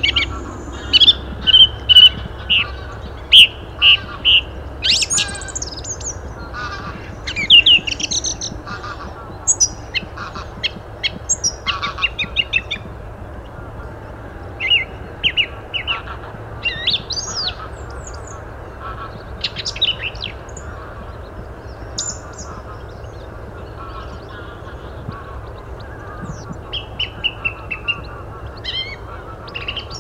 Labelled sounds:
Song Thrush (Turdus philomelos)
- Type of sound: song